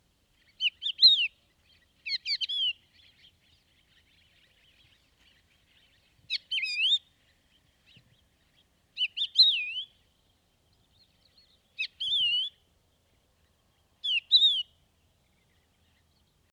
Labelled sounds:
Thekla's Lark (Galerida theklae)
- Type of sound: call
- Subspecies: theresae
- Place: Province de Guelmim, Guelmim-Oued Noun, Morocco
- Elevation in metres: 260
- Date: 2019-02-20 09:00
- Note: high-pass filter @ 1300 Hz, 6 dB